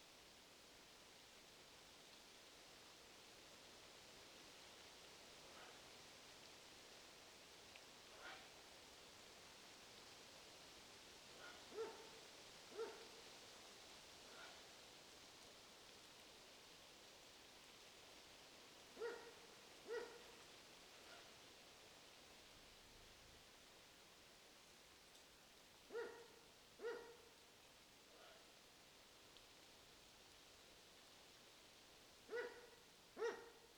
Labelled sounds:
Ural Owl (Strix uralensis)